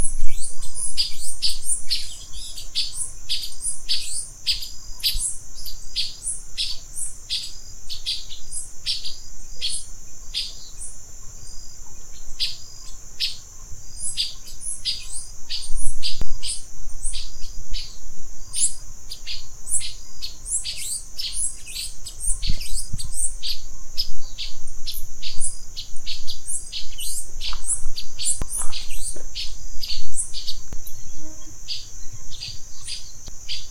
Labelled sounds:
Silver-beaked Tanager (Ramphocelus carbo)
- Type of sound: song